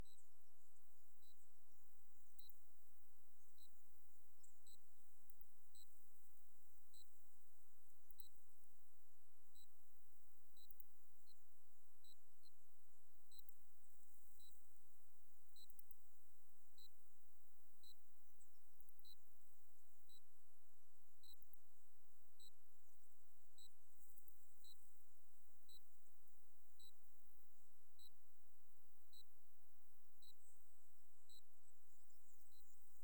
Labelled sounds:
Gryllus assimilis
- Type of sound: calling song
- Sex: male
- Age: adult
- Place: Lesser Antilles: Bonaire, Kralendijk, Waterzuivering, S. Kaminda Lagun, Netherlands
- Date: 2022-11-25 10:29